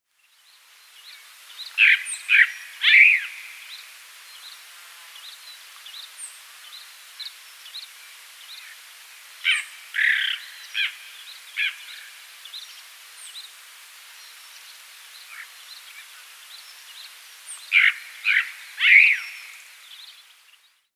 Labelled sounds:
Tibetan Blackbird (Turdus maximus)
- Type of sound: song
- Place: Shogran, Pakistan
- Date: 2001-06-08